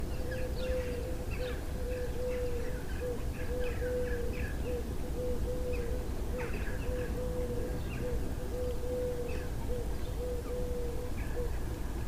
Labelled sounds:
Eurasian Collared Dove (Streptopelia decaocto)
- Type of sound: call
- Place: 's-Gravenzande, Westland, Zuid-Holland, Netherlands
- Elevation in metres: 0
- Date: 2021-06-13 06:40